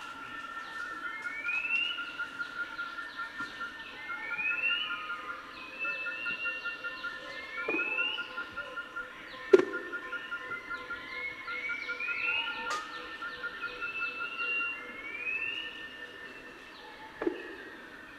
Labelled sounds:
Green-breasted Pitta (Pitta reichenowi)
- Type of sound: display